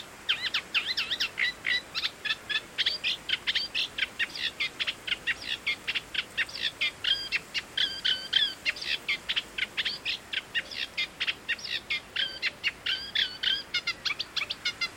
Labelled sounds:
Eurasian Reed Warbler (Acrocephalus scirpaceus)
- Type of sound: song